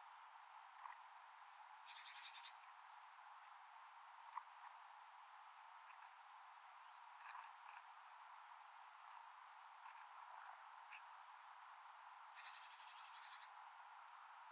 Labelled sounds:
Great Tit (Parus major)
- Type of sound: call